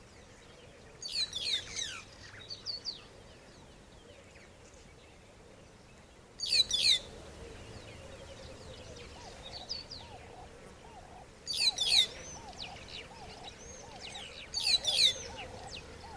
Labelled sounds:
White-headed Buffalo Weaver (Dinemellia dinemelli)
- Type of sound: song
- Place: Buffalo Springs and Samburu Reserves, Isiolo, Kenya
- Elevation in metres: 850
- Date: 2015-04-05 08:00